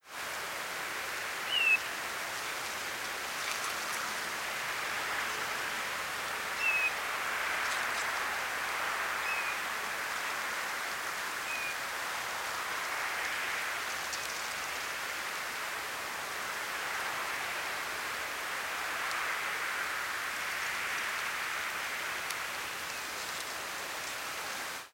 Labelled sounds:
European Golden Plover (Pluvialis apricaria)
- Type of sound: nocturnal flight call
- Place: Nordfriesland (near List), Schleswig-Holstein, Germany
- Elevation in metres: 10
- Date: 2021-10-10 01:30